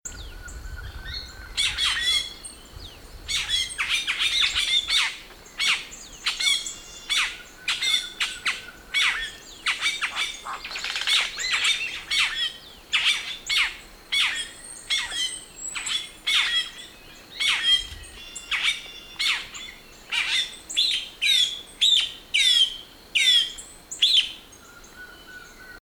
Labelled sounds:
Southern Mountain Cacique (Cacicus chrysonotus)
- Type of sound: call, song
- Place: Sacramento Alto, La Paz, BO, Bolivia
- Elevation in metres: 2500
- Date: 2019-10-02 11:38